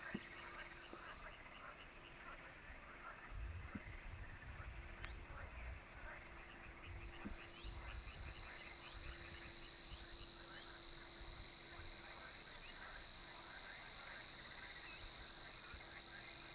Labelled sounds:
Baillon's Crake (Zapornia pusilla)
- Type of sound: song